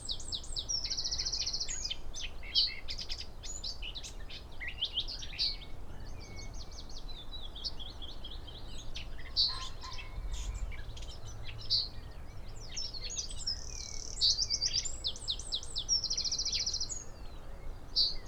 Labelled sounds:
Eurasian Blackcap (Sylvia atricapilla)
- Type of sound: song